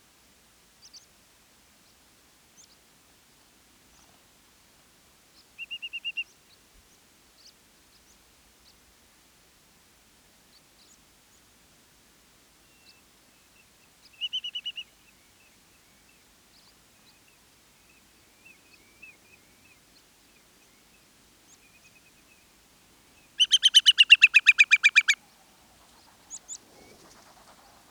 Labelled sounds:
Eurasian Whimbrel (Numenius phaeopus)